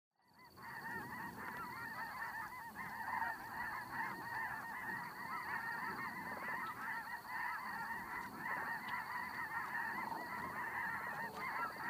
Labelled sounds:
Snow Goose (Anser caerulescens)
- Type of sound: flight call
- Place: Cibola National Wildlife Refuge (near Cibola), La Paz County, Arizona, United States
- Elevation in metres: 70
- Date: 2018-01-17 17:35
- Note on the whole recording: several thousand streaming over in three flocks